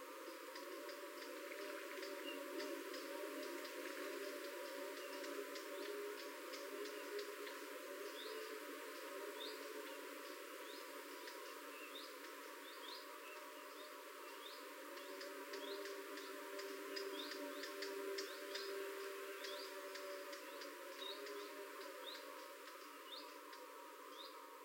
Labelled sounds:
Eurasian Blackcap (Sylvia atricapilla)